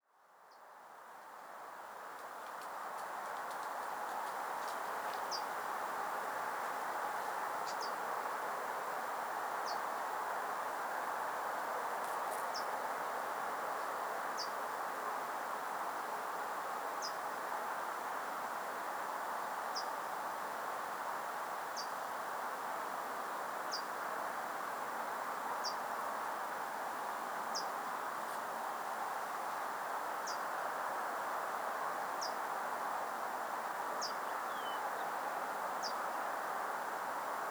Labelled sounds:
Rufous-collared Sparrow (Zonotrichia capensis)
- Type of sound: call
- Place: Tranque La Cadellada, Batuco, Región Metropolitana, Chile
- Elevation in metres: 480
- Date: 2023-06-12 08:00
- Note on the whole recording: ZO030001 - Chincol - Llamados.wav